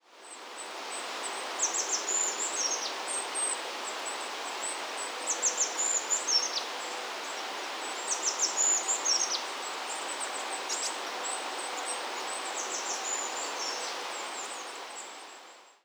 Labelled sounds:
European Crested Tit (Lophophanes cristatus)
- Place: Gemeinde Schlins (near Schlins), Feldkirch, Vorarlberg, Austria
- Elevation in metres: 550
- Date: 2023-01-11 10:00